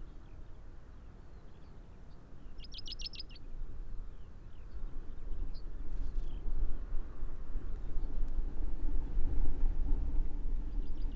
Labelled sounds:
Common Chaffinch (Fringilla coelebs)
- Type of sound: song